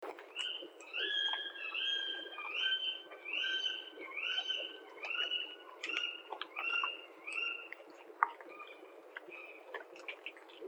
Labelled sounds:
Tawny Owl (Strix aluco)
- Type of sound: call
- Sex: female
- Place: Augsburg, Siebenbrunn-Süd north, Germany
- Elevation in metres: 500
- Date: 2017-10-02 06:30